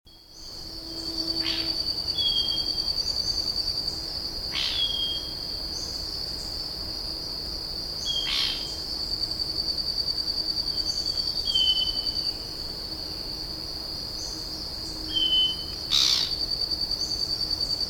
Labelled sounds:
Southern Nightingale-Wren (Microcerculus marginatus)
- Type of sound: song
- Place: PNN Tamá, san Isidro Finca don Pablo Contreras, Colombia
- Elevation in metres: 1150
- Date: 1999-09-21